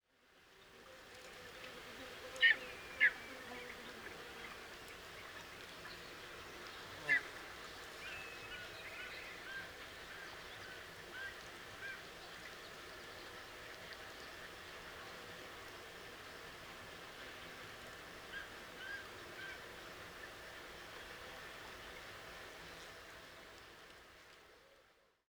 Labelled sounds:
Bonelli's Eagle (Aquila fasciata)
- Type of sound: call, flight call
- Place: Vega de Toledo (near Toledo), Toledo, Castile-La Mancha, Spain
- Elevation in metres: 440
- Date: 2023-04-07 15:00